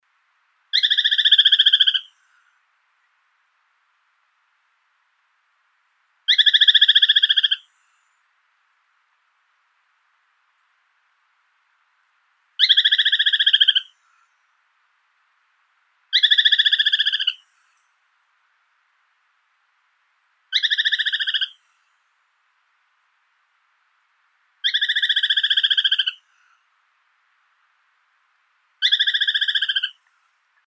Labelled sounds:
Spillmann's Tapaculo (Scytalopus spillmanni)
- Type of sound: song
- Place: RNA El Colibrí del Sol, Colombia
- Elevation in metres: 3500
- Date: 2013-03-22